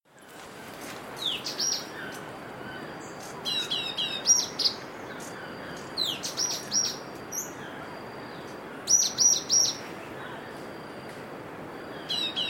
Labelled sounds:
Orange-bellied Euphonia (Euphonia xanthogaster)
- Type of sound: song
- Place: La Mucuy, Sierra Nevada NP, Merida, Venezuela
- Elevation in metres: 1700
- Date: 2004-03-24 00:00